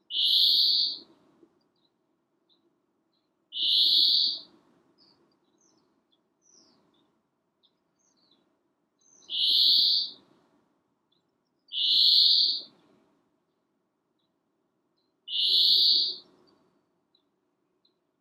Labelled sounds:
European Greenfinch (Chloris chloris)
- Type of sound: song